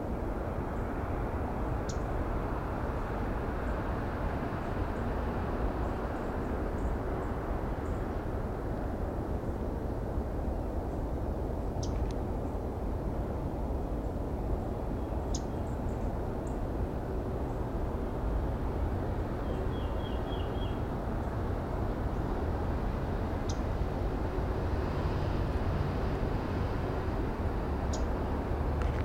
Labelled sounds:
Black-throated Grey Warbler (Setophaga nigrescens)
- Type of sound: call